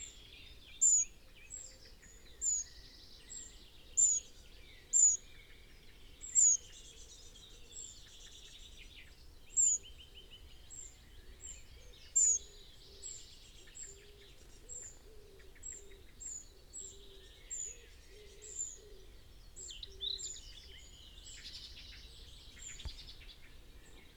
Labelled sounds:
Eurasian Wren (Troglodytes troglodytes)
- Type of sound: call